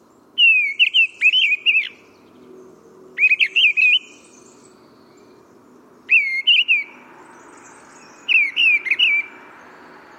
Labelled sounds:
Mistle Thrush (Turdus viscivorus)
- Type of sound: song